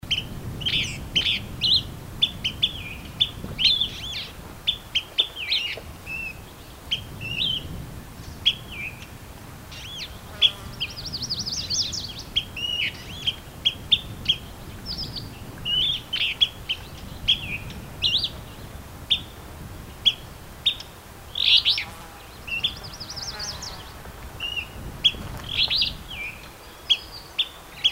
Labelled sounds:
Alder Flycatcher (Empidonax alnorum)
- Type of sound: call, song
- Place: Carver's Gap Parking area, Roan Mountain State Park, North Carolina, United States
- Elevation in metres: 1700
- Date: 2013-05-27 10:00